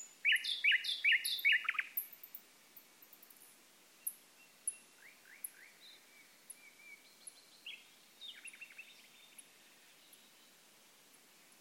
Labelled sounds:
Common Nightingale (Luscinia megarhynchos)
- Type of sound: song